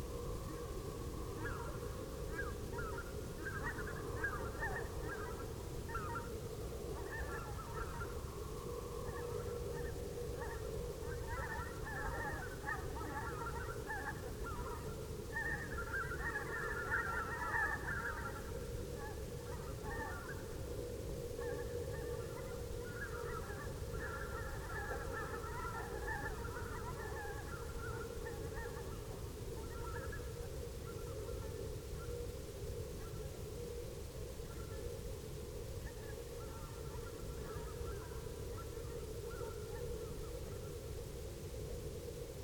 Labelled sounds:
Greater White-fronted Goose (Anser albifrons)
- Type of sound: nocturnal flight call